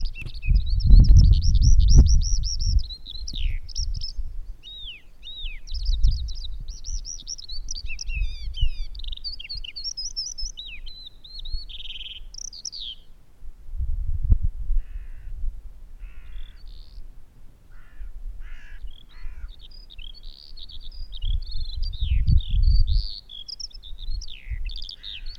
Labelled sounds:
Eurasian Skylark (Alauda arvensis)
- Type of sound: song
- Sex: male
- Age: adult
- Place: Rùm, Highland Council, Scotland, United Kingdom
- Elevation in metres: 10
- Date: 2021-07-05 11:34